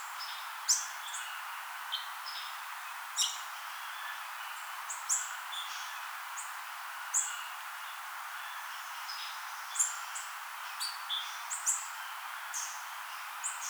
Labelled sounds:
Metallic-green Tanager (Tangara labradorides)
- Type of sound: call